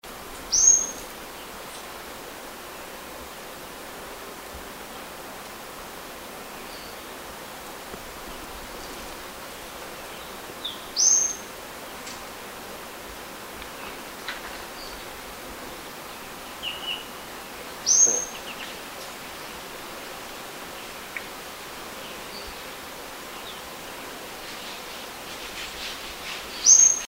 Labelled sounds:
Yellowish Flycatcher (Empidonax flavescens)
- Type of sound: call
- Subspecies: salvini
- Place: Los Tarrales, Guatemala
- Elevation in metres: 1200
- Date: 2013-03-08 08:00
- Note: In open forest cover next to the trail at 2100m